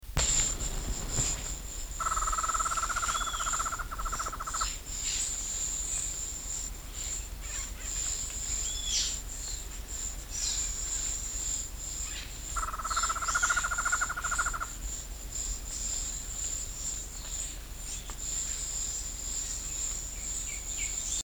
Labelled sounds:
Sooretama Slaty Antshrike (Thamnophilus ambiguus)
- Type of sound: song
- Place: Bahia; Fazenda Ouro Verde, Brazil
- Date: 2004-02-03